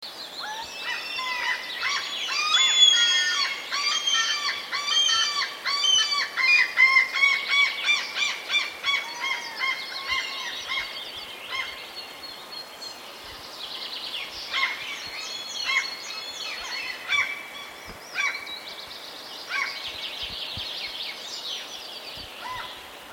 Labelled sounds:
Common Gull (Larus canus)
- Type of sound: call, song
- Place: Enonkoski kirkonkylä, Southern Savonia, Finland
- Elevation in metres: 80
- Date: 2015-06-05 04:00